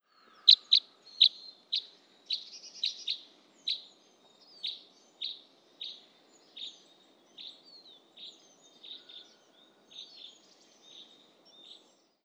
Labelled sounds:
Red Crossbill (Loxia curvirostra)
- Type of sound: flight call
- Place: Baggböle, Umeå, Västerbottens län, Sweden
- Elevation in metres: 10
- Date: 2022-03-07 09:00